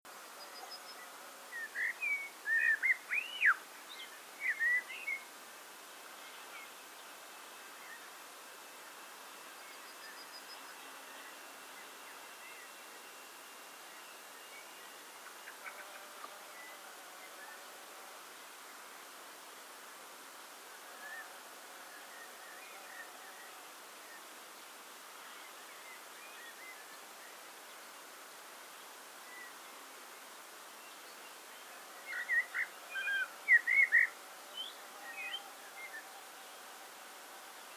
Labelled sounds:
Common Blackbird (Turdus merula)
- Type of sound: song
- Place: Bobingen / Schwettinger -in Bayern, Germany
- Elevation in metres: 516
- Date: 2019-07-06 14:00
- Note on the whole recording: in farmers fields by some single bushes...with a very small reed area -- recorded with a cheep chinese spystick....used normaly for recording no more than 12 hours ... - sound was trapped - ....for 2 1/2 days ....recorder was fastened short above ground infront of the reed place: (( KUSApole-erdbeerfHÜTTschilf-02 )) ATTENTION! > don't use (never!!) here ear- or headspeakers!!!...couse of allways probably possible " HEAVY!!! short LOUD!!!! falling!!-RAINDROPS!! sounds!!!! - & technical-error-sound-signals!!! " ...sorry!!